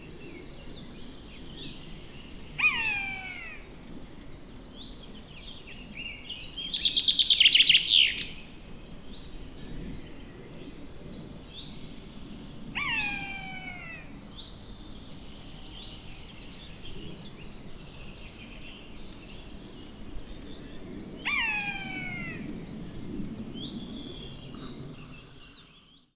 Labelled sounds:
Common Buzzard (Buteo buteo)
- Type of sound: call